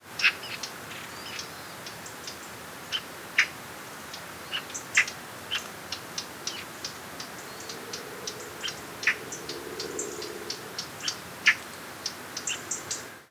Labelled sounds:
Eurasian Magpie (Pica pica)
- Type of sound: call
- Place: Cabanas de Tavira (near Tavira), Tavira, Faro, Portugal
- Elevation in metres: 0
- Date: 2020-01-15 17:10